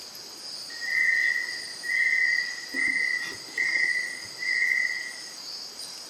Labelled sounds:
Little Tinamou (Crypturellus soui)
- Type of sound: song
- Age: adult
- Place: Linha C-1, Porto Velho-Humaità road, Rondônia, Brazil
- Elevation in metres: 90
- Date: 2023-08-06 17:58
- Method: in the hand